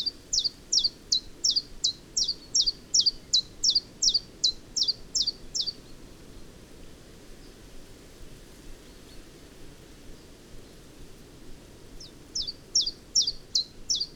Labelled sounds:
Common Chiffchaff (Phylloscopus collybita)
- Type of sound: song